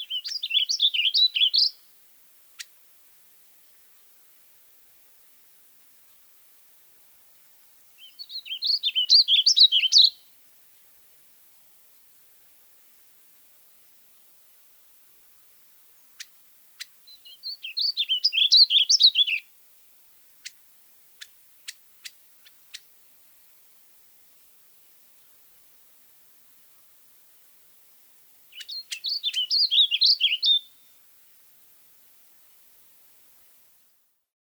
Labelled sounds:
Warbling Vireo (Vireo gilvus)